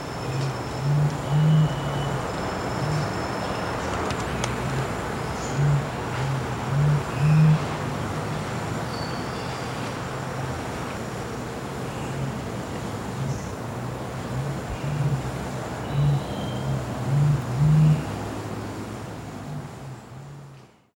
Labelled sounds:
Helmeted Curassow (Pauxi pauxi)
- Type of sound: song